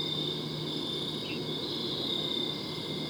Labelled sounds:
Rose-breasted Grosbeak (Pheucticus ludovicianus)
- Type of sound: nocturnal flight call
- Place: Elkins Park, PA, United States
- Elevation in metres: 60
- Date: 2023-10-01 00:56